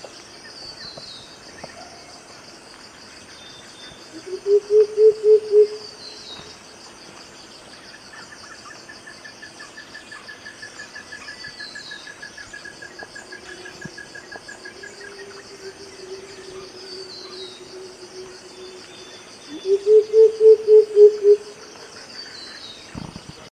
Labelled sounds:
Black-throated Coucal (Centropus leucogaster)
- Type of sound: song